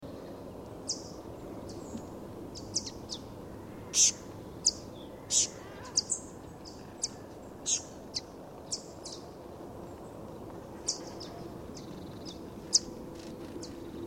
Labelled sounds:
Zitting Cisticola (Cisticola juncidis)
- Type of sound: call
- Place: Joyeux, Ain, Auvergne-Rhône-Alpes, France
- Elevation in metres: 280
- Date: 2019-11-09 09:00